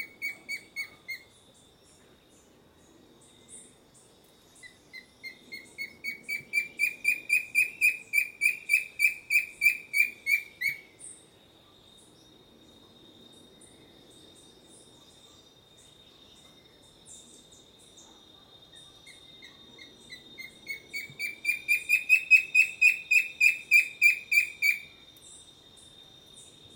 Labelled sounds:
Cocoa Woodcreeper (Xiphorhynchus susurrans)
- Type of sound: song